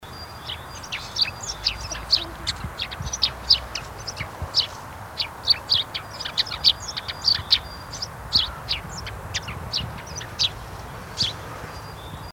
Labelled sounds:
Eurasian Tree Sparrow (Passer montanus)
- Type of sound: song
- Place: Fairyhill, Denmark
- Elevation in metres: 37
- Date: 1986-05-09
- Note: Locality may be Hennetved. Tape ref. A_19-29